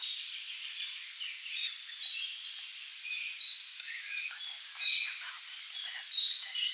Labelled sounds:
Collared Flycatcher (Ficedula albicollis)
- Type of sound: call, high-pitched call
- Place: Zommange, Moselle, Grand Est, France
- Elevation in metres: 240
- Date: 2017-06-04 17:00